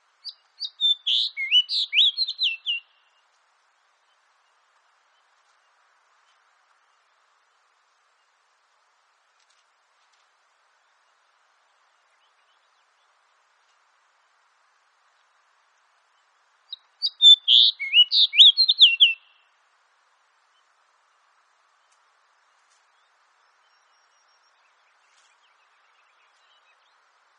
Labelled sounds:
Red Fox Sparrow (Passerella iliaca)
- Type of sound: song